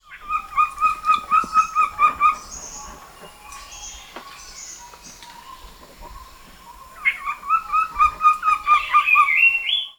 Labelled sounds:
Black-throated Babbler (Stachyris nigricollis)
- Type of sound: song
- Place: Kampar Peninsula, Pelalawan Regency, Riau, Indonesia
- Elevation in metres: 20
- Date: 2020-09-30 07:00
- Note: HPF: 500 -6dB Noise Reduction: -5dB Amplify: -3dB